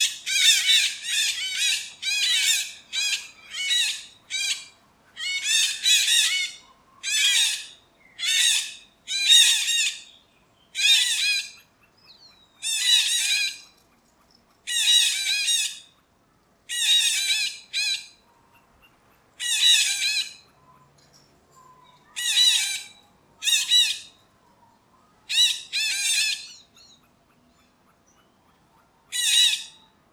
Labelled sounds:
Red-breasted Parakeet (Psittacula alexandri)
- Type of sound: call
- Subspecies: fasciata
- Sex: female, male
- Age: adult
- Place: Bang Si Mueang (near Tambon Bang Sri Muang), Amphoe Mueang Nonthaburi, Chang Wat Nonthaburi, Thailand
- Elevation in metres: 0
- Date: 2023-11-14 14:33